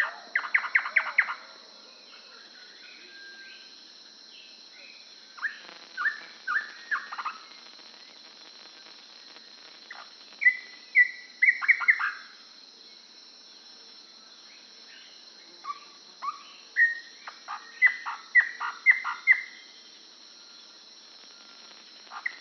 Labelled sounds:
Western Nicator (Nicator chloris)
- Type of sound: song